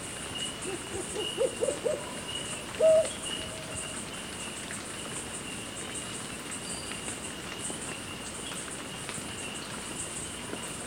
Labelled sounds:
Rufous-banded Owl (Strix albitarsis)
- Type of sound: song